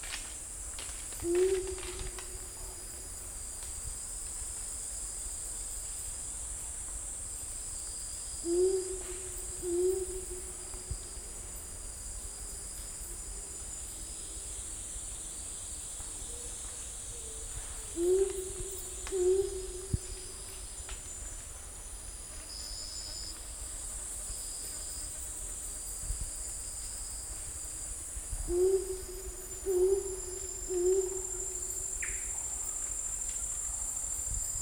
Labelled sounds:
Ivory-billed Coucal (Centropus menbeki)
- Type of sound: song